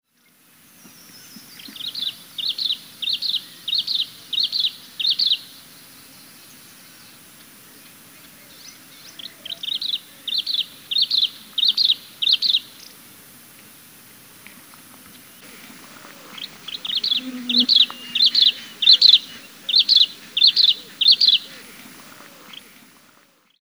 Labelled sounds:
Long-billed Crombec (Sylvietta rufescens)
- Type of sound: song
- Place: Bushwillow Estate, Vaalkop Dam Nature Reserve, near Beestekraal, North West, South Africa
- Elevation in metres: 1000
- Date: 2016-01-02 17:30
- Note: A few strophes of song from a crombec, not far from its nest. The nest was subsequently destroyed (and two eggs taken) by a troop of Vervet Monkeys